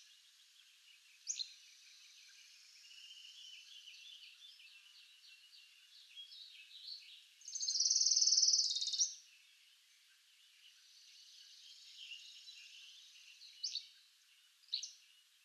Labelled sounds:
Orange-crowned Warbler (Leiothlypis celata)
- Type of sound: song